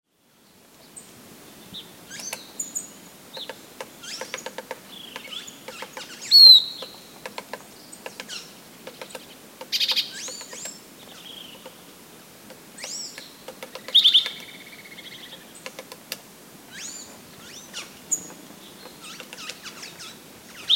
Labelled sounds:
Ecuadorian Piculet (Picumnus sclateri)
- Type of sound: drum
- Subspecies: sclateri
- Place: Reserva Natural La Ceiba (Zapotillo - Loja) Cabeza de Toro, Ecuador
- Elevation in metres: 460
- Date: 2014-09-04 08:00